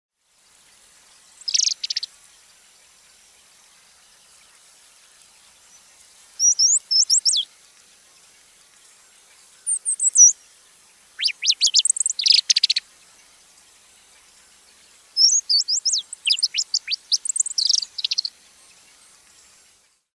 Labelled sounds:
Shiny Cowbird (Molothrus bonariensis)
- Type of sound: flight call, flight song
- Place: Viera Wetlands, Florida, United States
- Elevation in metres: 10
- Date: 2017-04-16 07:00
- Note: high in flight (flying away), ID'd by voice